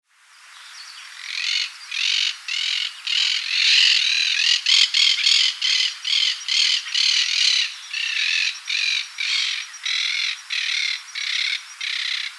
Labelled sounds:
Monk Parakeet (Myiopsitta monachus)
- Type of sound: call
- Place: PN PreDelta-La Jaula, Entre Rios, Argentina
- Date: 2006-04-11